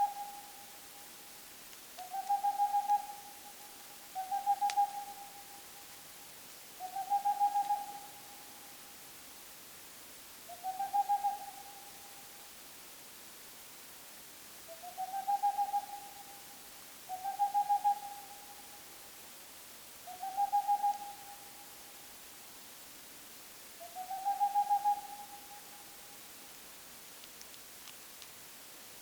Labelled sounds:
Boreal Owl (Aegolius funereus)